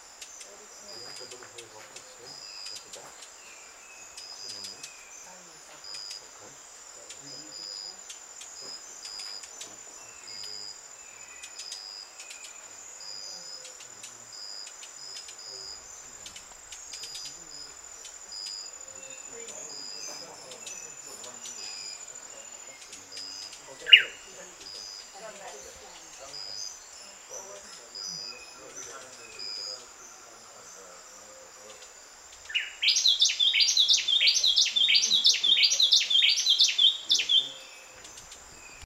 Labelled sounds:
Riverside Wren (Cantorchilus semibadius)
- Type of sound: call, song
- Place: Costa Rica Bosque del Rio Tigre Lodge, Osa Peninsula, Costa Rica
- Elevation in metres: 100
- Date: 2012-07-02